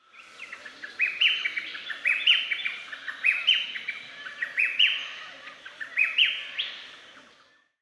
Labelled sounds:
White-gaped Honeyeater (Stomiopera unicolor)
- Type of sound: song
- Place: Middle Point, Northern Territory, Australia
- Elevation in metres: 0
- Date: 2012-10-25 08:00